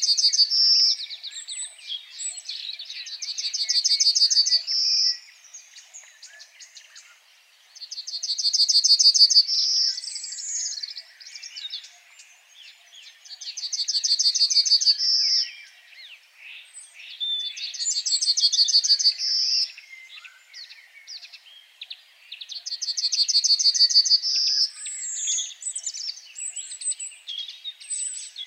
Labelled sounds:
Yellowhammer (Emberiza citrinella)
- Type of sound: song